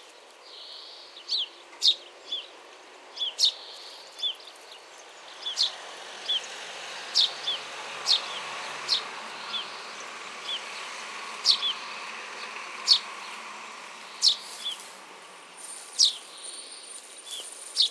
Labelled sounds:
Eurasian Tree Sparrow (Passer montanus)